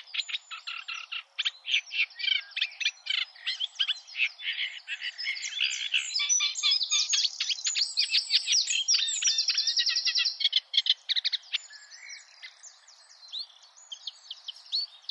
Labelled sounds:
Eurasian Reed Warbler (Acrocephalus scirpaceus)
- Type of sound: song